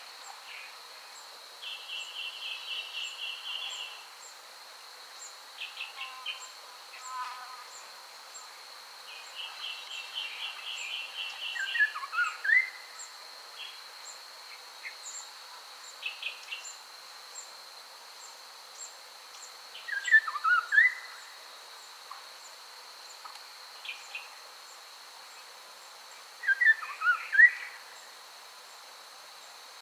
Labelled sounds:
Rwenzori Hill Babbler (Sylvia atriceps)
- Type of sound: song